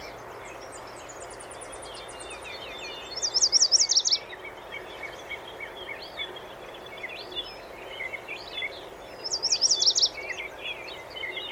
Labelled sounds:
American Yellow Warbler (Setophaga aestiva)
- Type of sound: song
- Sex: male
- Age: adult
- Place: Whitewater Township (near Harrison), Hamilton County, Ohio, United States
- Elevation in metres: 160
- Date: 2022-05-11 11:22
- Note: Bird singing from old field inundated with dense shrubs adjacent to small lake on gradual slope